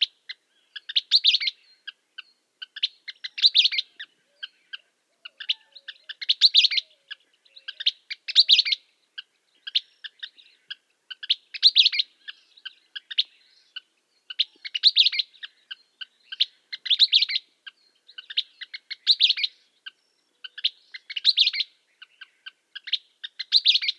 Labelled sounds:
Western Kingbird (Tyrannus verticalis)
- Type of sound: dawn song